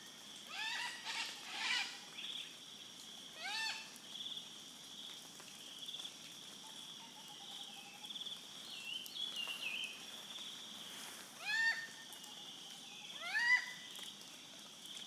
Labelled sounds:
Malabar Pied Hornbill (Anthracoceros coronatus)
- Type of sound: call